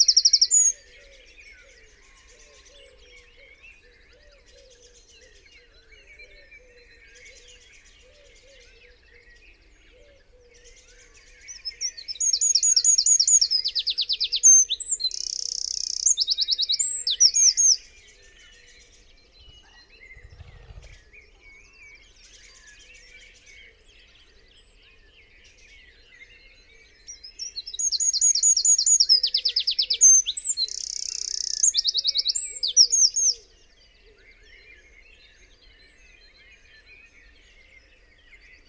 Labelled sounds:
Eurasian Wren (Troglodytes troglodytes)
- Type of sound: song